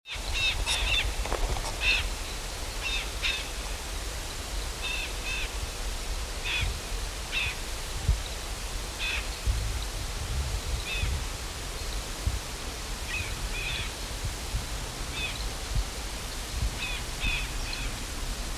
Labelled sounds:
Golden-plumed Parakeet (Leptosittaca branickii)
- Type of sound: call
- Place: Área La Ceja/Toche, Colombia
- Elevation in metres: 2800
- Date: 1998-06-08